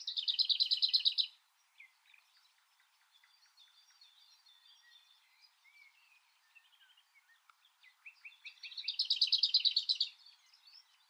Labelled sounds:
Lesser Whitethroat (Curruca curruca)
- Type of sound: song